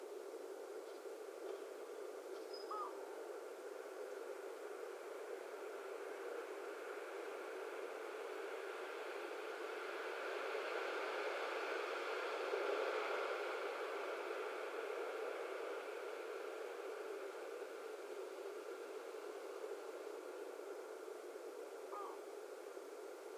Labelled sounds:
Eurasian Bittern (Botaurus stellaris)
- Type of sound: nocturnal flight call
- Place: Avignon, Vaucluse, Provence-Alpes-Côte d'Azur, France
- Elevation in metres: 20
- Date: 2020-04-01 21:39